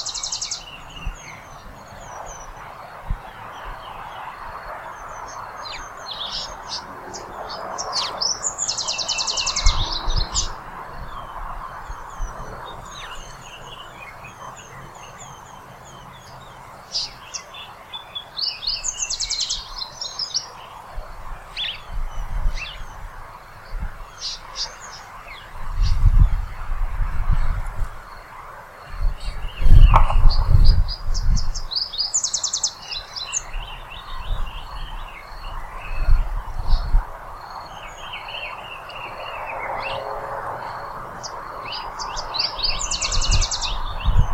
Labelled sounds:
White-bellied Sunbird (Cinnyris talatala)
- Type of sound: song